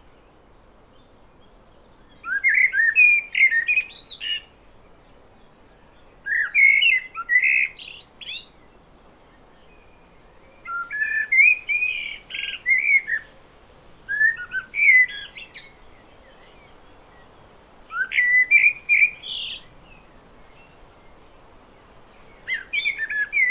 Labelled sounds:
Common Blackbird (Turdus merula)
- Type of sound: song